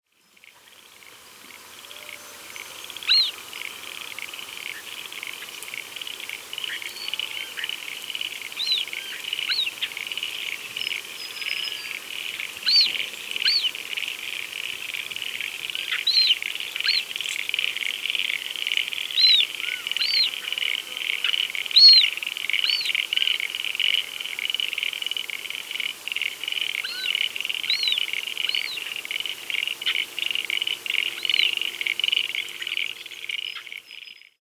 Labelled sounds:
Swamp Harrier (Circus approximans)
- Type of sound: call, flight call
- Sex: female
- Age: adult
- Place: Wesley Vale, Latrobe Council, Tasmania, Australia
- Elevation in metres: 0
- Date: 2019-10-23 09:30